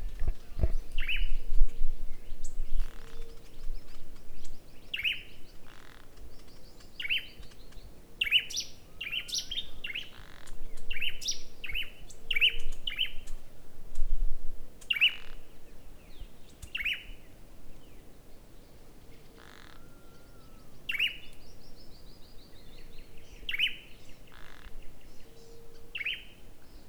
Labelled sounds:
Superciliated Wren (Cantorchilus superciliaris)
- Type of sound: call
- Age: adult
- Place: Puna, subida al cerro Zambapala, Guayaquil, Guayas, Ecuador
- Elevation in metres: 40
- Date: 2016-07-17 15:00
- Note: In xeric scrub patch